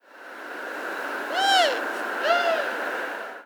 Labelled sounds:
Eurasian Collared Dove (Streptopelia decaocto)
- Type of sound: flight call
- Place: Tychy Hetmańska (near Tychy), Tychy, śląskie, Poland
- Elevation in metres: 260
- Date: 2019-11-14 07:37
- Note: Recorded in my garden, high pass filter 300 Hz 48 dB, ZOOM H1n